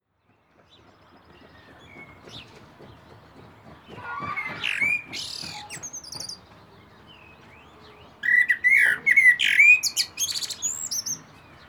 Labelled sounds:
Common Blackbird (Turdus merula)
- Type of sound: song
- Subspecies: merula
- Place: Hochdorf / Enz, Baden-Württemberg, Germany
- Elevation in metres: 360
- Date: 2022-03-16 07:16